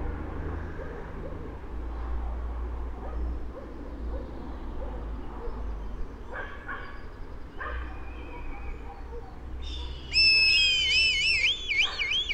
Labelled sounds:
Red Kite (Milvus milvus)
- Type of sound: call